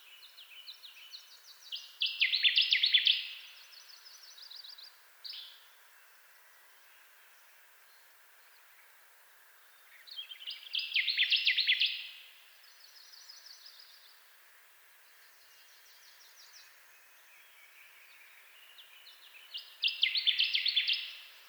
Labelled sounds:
Connecticut Warbler (Oporornis agilis)
- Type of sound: song